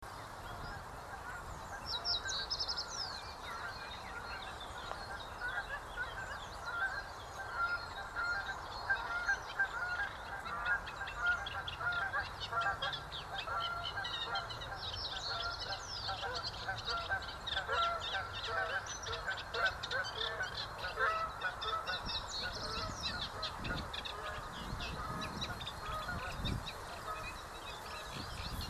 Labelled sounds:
Canada Goose (Branta canadensis)
- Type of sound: flight call
- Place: Genneper Parken, Eindhoven, Noord-Brabant, Netherlands
- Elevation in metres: 20
- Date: 2019-04-19 09:38
- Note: Male, female